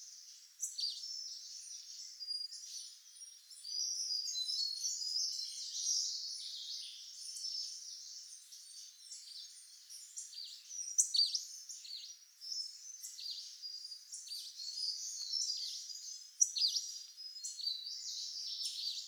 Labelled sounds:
Blyth's Leaf Warbler (Phylloscopus reguloides)
- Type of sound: subsong